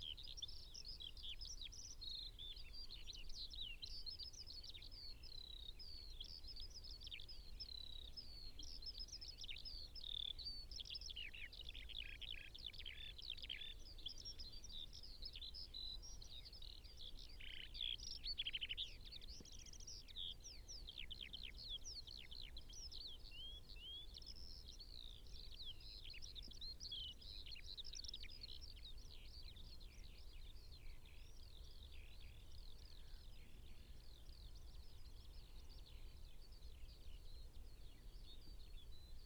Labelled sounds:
Eurasian Skylark (Alauda arvensis)
- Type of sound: song